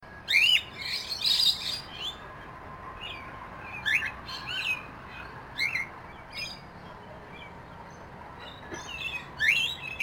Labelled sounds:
Cockatiel (Nymphicus hollandicus)
- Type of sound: call
- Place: Coburg North, Moreland City, Victoria, Australia
- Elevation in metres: 60
- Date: 2020-04-17 08:15
- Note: An escapee perching in trees in a park. The audio has been edited using Audacity to reduce traffic noise